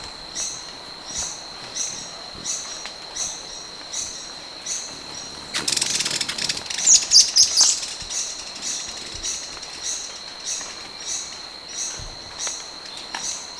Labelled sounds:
Green Hermit (Phaethornis guy)
- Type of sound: call, flight call, song
- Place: Suaita, Santander, Colombia
- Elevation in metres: 1600
- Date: 2014-07-02 11:07
- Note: Dos individuos en persecución. Catalog number Suaita 1798